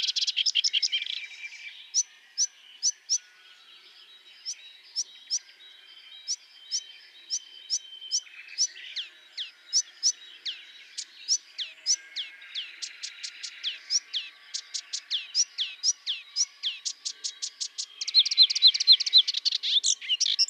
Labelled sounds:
Melodious Warbler (Hippolais polyglotta)
- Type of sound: song